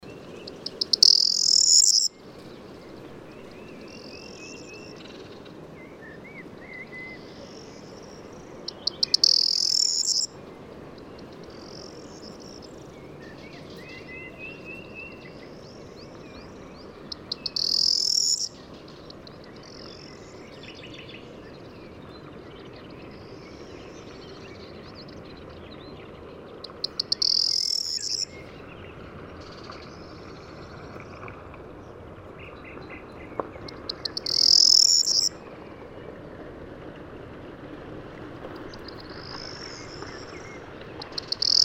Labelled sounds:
Corn Bunting (Emberiza calandra)
- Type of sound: song
- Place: Plans de la Vinya nova, Collbató, Catalunya, Spain
- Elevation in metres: 440
- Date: 2014-05-23 13:23